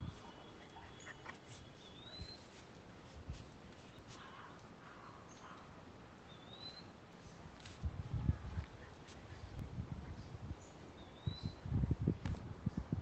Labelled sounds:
Eastern Wood Pewee (Contopus virens)
- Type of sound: song
- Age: adult
- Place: Santa Marta, Santa Marta, Magdalena, Colombia
- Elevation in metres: 10
- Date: 2020-04-27 08:00